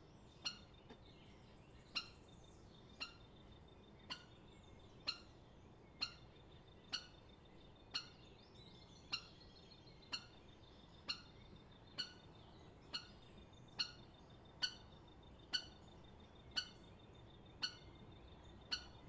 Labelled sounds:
Slaty-breasted Wood Rail (Aramides saracura)
- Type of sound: call